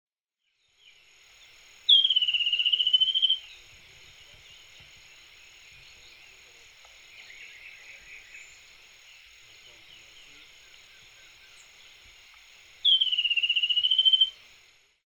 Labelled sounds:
Trilling Gnatwren (Ramphocaenus melanurus)
- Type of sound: song
- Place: Tepecoyo, Tepecoyo, La Libertad, El Salvador
- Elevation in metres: 800
- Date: 2013-10-05 08:00